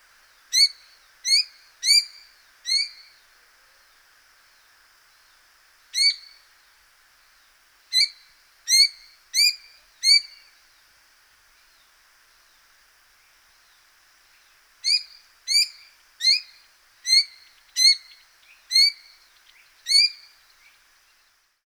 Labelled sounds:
Crested Drongo (Dicrurus forficatus)